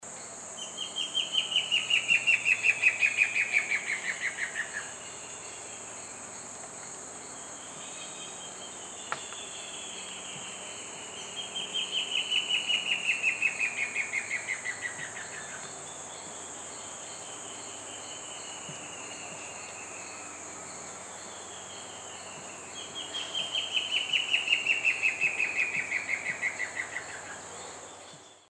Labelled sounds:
Ash-breasted Antbird (Myrmoborus lugubris)
- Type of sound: song
- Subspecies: stictopterus
- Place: Rio Jauaperi, Amazonas, Brazil
- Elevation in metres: 20
- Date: 2002-09-25 16:00
- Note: Dried out igapo forest. Male in foreground, after playback